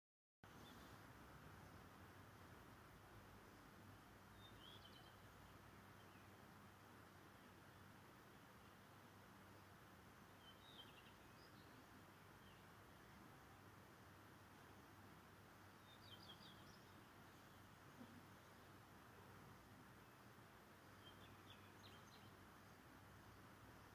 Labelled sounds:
Common Redstart (Phoenicurus phoenicurus)
- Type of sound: song
- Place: Castel Focognano (Rassina), Provincia di Arezzo, Toscana, Italy
- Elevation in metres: 300
- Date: 2020-06-20